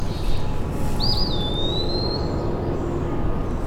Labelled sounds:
Eastern Wood Pewee (Contopus virens)
- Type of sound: song
- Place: Tuttle Park, Columbus, Ohio, United States
- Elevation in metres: 900
- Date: 2011-05-25 6:28
- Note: urban noise in the background